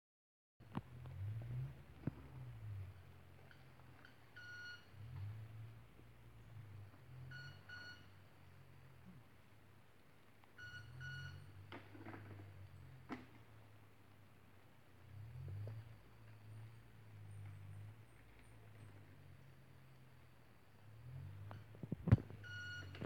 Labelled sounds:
Club-winged Manakin (Machaeropterus deliciosus)
- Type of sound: song
- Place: PNN Tatamá - Cerro Montezuma, Colombia
- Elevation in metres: 2200
- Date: 2017-07-18 12:30